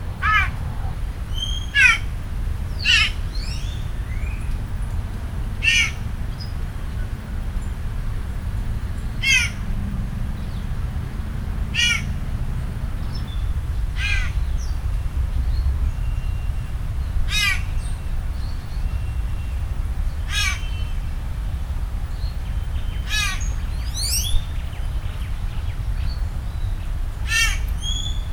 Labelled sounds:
Black-chested Jay (Cyanocorax affinis)
- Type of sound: call
- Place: Tucan Country Club & Resort, Panama
- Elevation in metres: 20
- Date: 2017-11-07 08:52
- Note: Two jays calling as they foraged